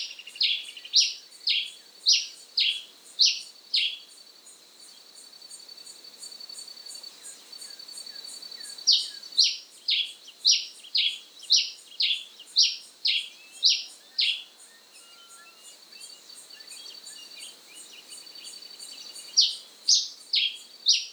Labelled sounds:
Red Pileated Finch (Coryphospingus cucullatus)
- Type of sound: dawn song